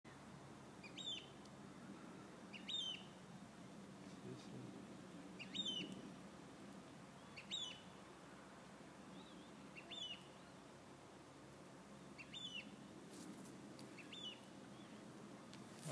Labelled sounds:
Eurasian Oystercatcher (Haematopus ostralegus)
- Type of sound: alarm call, call
- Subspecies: ostralegus
- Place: Rosolina, Provincia di Rovigo, Veneto, Italy
- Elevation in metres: 10
- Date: 2017-02-18 16:00
- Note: Bird passing by, coming from the internal mudflats of Adige river, than repeteadly circling over the Adige mouth, finally heading towards the sea